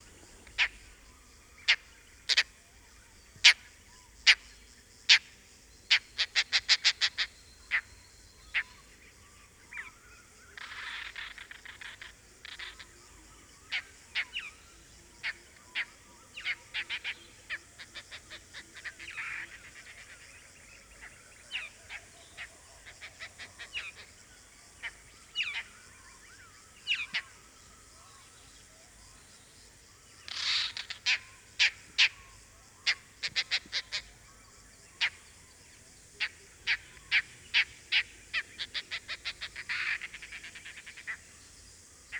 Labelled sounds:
Oriental Dollarbird (Eurystomus orientalis)
- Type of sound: call
- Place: Boompa, Fraser Coast Regional, Queensland, Australia
- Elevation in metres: 180
- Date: 2007-10-26 07:00
- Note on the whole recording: pair perched on tree top and in flight display